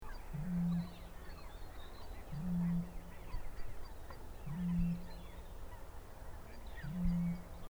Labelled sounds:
Eurasian Bittern (Botaurus stellaris)
- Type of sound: call
- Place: Sedgemoor (near Westhay), Somerset, England, United Kingdom
- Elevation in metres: 0
- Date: 2022-02-11 06:30